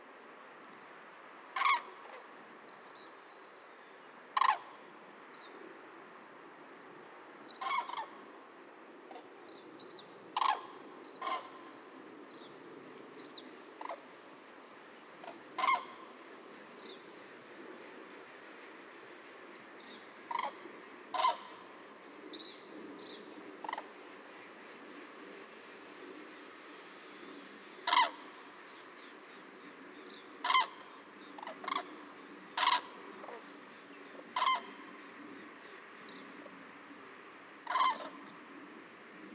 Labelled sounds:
Common Crane (Grus grus)
- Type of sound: flight call
- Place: Galez, Hautes-Pyrénées, Occitanie, France
- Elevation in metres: 460
- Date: 2021-11-25 19:14